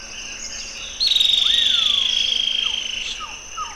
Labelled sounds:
Streak-headed Woodcreeper (Lepidocolaptes souleyetii)
- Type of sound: song
- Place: Gran Sabana southern side, Bolivar, Venezuela
- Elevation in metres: 800
- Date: 2002-07-30 07:30
- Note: ID certainty 100%. (Archiv. tape 156 side A track 15 seq. A)